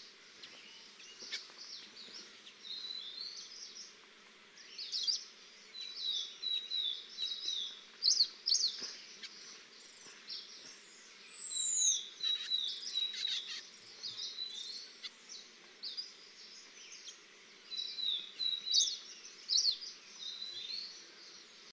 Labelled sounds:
Hume's Leaf Warbler (Phylloscopus humei)